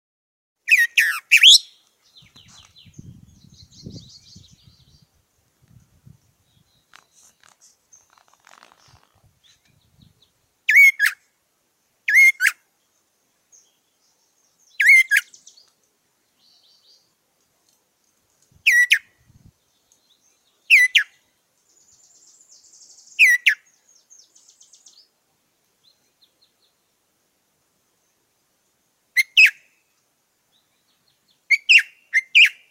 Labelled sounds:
Socorro Mockingbird (Mimus graysoni)
- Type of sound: song
- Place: Isla Socorro--Evermann huerta, Mexico
- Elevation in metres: 600
- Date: 2017-07-15 12:30
- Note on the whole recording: Un Centzontle de la Isla Socorro es grabado por personal de la Armada de México en monte Evermann, el sonido del video corresponde siempre a la misma ave. Desconozco si el tipo de sonido es canción o cualquier tipo de llamada